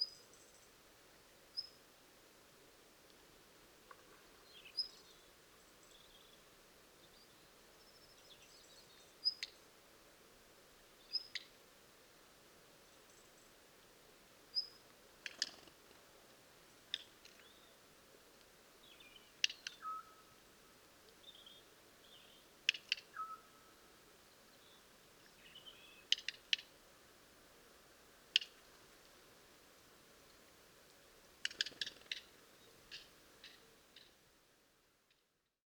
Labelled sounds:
Black Redstart (Phoenicurus ochruros)
- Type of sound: call